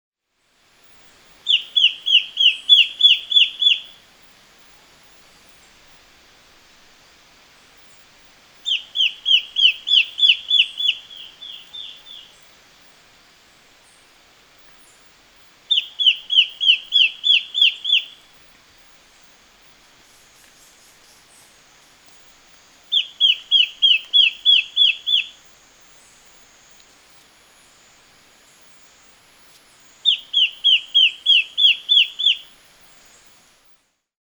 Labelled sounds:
Stub-tailed Antbird (Sipia berlepschi)
- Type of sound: song
- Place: Rio Silanche, Pedro Vicente Maldonado, Pichincha, Ecuador
- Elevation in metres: 400
- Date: 2012-01-25 9:40